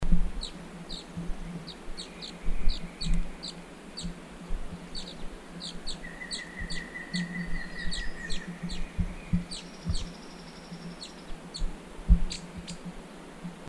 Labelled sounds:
Dusky-tailed Antbird (Drymophila malura)
- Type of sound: alarm call, call
- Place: Serra do Mar State Park. Curucutú, Brazil
- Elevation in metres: 800
- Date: 2010-10-12 07:00
- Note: FNJV 30267